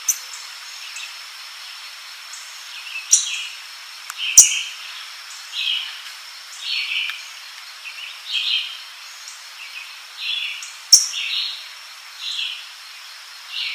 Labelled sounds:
Prothonotary Warbler (Protonotaria citrea)